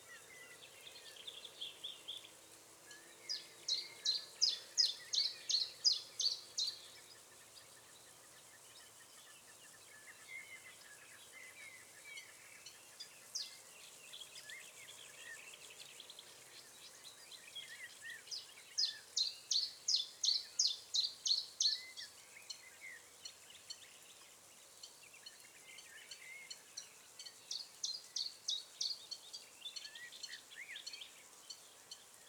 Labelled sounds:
Common Chiffchaff (Phylloscopus collybita)
- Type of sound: song